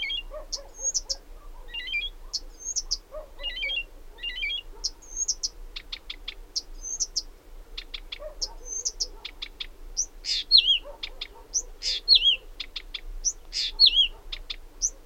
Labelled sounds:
Blyth's Reed Warbler (Acrocephalus dumetorum)
- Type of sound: song